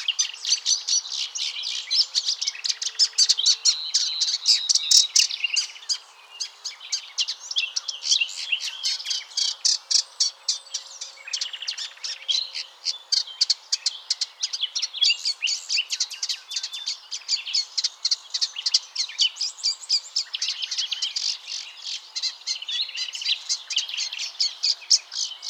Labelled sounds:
Eurasian Reed Warbler (Acrocephalus scirpaceus)
- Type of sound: song